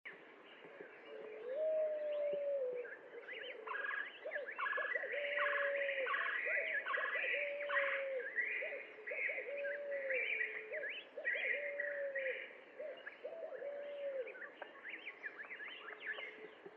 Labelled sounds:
Red-billed Pigeon (Patagioenas flavirostris)
- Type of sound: song
- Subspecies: restricta
- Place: Cañón Cieneguilla, Alamos, Sonora, MX, Mexico
- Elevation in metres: 400
- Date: 2018-07-22 05:39
- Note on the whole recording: interval shortened at 3:42; more than one bird